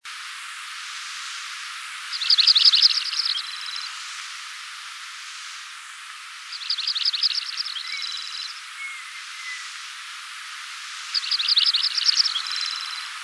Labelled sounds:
Ochre-breasted Pipit (Anthus nattereri)
- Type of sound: song
- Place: Serra da Canastra, Minas Gerais, Brazil
- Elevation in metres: 1500
- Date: 1999-10-19 00:00